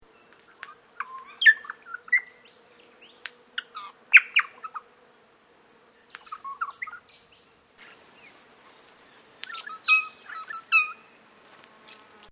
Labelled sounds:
Regent Honeyeater (Anthochaera phrygia)
- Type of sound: song
- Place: Capertee Valley, NSW, Australia
- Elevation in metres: 377
- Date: 1997-06-10 15:15
- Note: 1 bird close, 3 typical phrases, ping-ping call at end. Currently often named Anthochaera phrygia